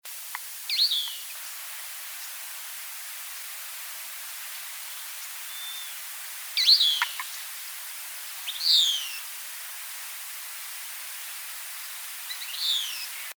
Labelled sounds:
Thick-billed Kingbird (Tyrannus crassirostris)
- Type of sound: call
- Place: Guadalupe Canyon, Peloncillo Mountains, Cochise County, Arizona, United States
- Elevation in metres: 1300
- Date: 1988-08-05
- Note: Natural calls (two types) from bird in canyon vegetation